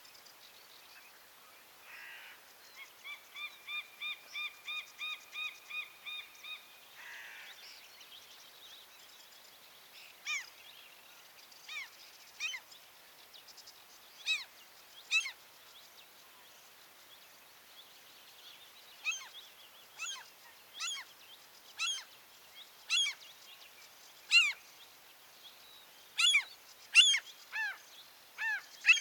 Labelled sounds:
Common Gull (Larus canus)
- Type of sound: alarm call